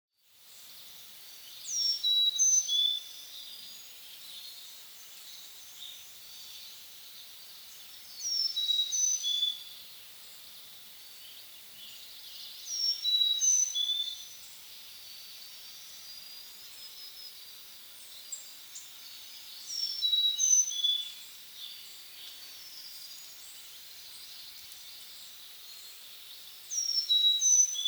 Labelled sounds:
Carolina Chickadee (Poecile carolinensis)
- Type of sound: song
- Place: Cloudland Canyon State Park, near Trenton, Georgia, United States
- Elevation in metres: 550
- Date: 2012-05-08 08:59